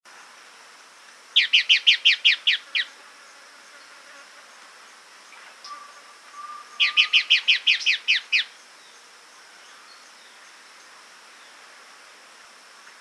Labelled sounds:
Fuscous Flycatcher (Cnemotriccus fuscatus)
- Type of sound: call
- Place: Rio Pixaim, Poconé, Mato Grosso, Brazil
- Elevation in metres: 120
- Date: 2004-07-10 9:41
- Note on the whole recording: DCB 477-7k